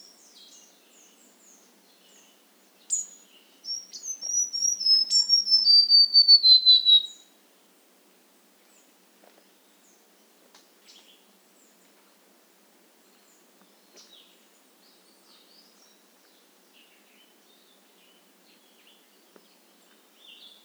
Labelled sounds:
White-rimmed Warbler (Myiothlypis leucoblephara)